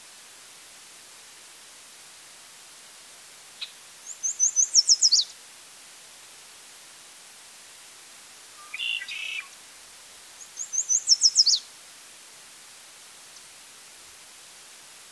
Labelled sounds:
American Yellow Warbler (Setophaga aestiva)
- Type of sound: song
- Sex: male
- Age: adult
- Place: Owen's Gorge, Mono County, California, United States
- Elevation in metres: 2000
- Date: 2021-05-18 10:30
- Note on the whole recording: Audio-Technica ATR 6550 Tascam Dr-40 Audacity